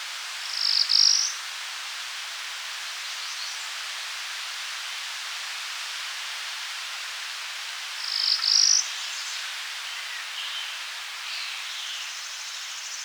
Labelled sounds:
Cerulean Warbler (Setophaga cerulea)
- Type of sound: song